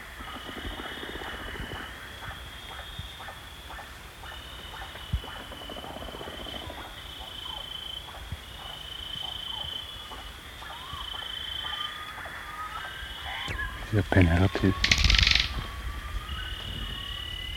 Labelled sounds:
Sickle-winged Guan (Chamaepetes goudotii)
- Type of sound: call